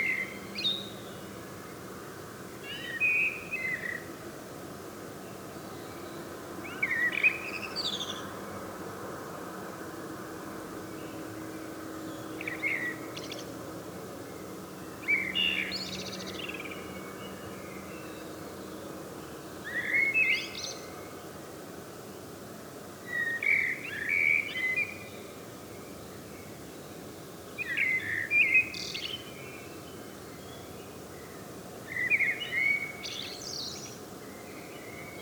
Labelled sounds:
Common Blackbird (Turdus merula)
- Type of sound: song